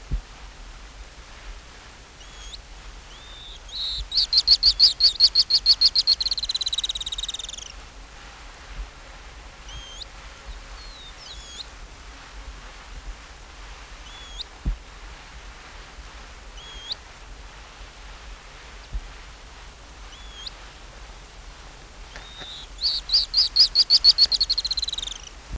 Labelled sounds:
Scribble-tailed Canastero (Asthenes maculicauda)